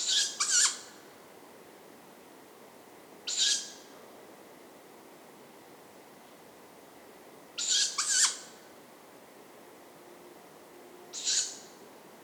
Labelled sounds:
Tawny Owl (Strix aluco)
- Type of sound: begging call